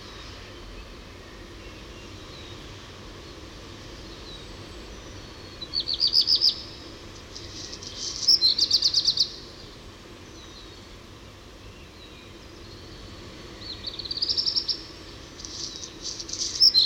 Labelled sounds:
Black Redstart (Phoenicurus ochruros)
- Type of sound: song